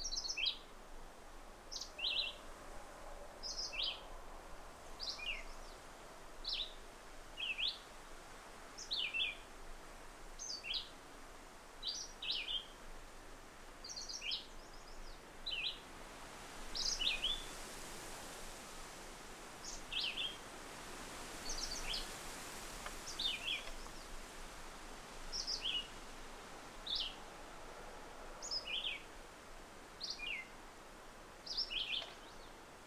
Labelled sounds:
Philadelphia Vireo (Vireo philadelphicus)
- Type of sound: song